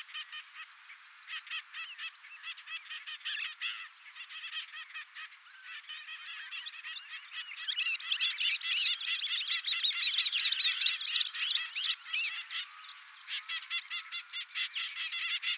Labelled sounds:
Biscutate Swift (Streptoprocne biscutata)